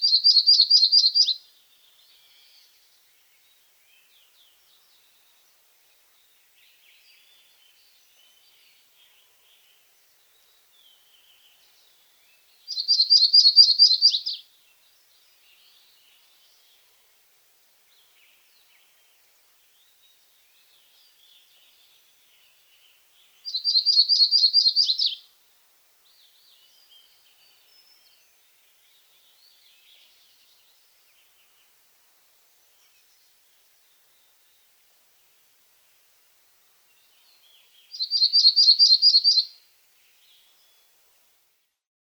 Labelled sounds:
Audubon's Warbler (Setophaga auduboni)
- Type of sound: song